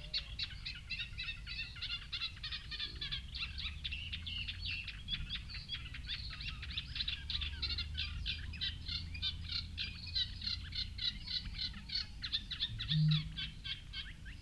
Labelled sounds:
Eurasian Bittern (Botaurus stellaris)
- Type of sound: song